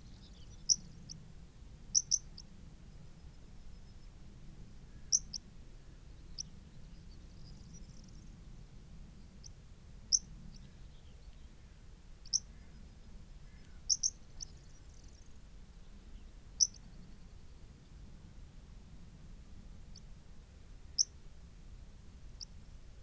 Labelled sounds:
Corn Bunting (Emberiza calandra)